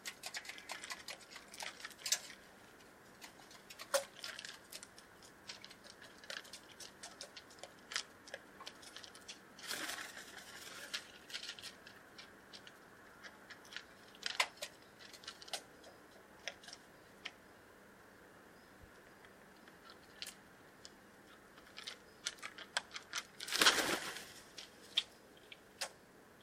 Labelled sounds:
Hooded Crow (Corvus cornix)